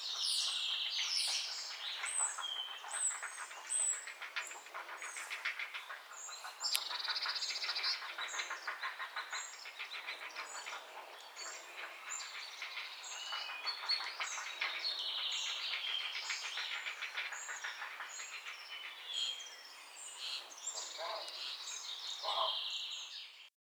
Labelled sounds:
Grey Heron (Ardea cinerea)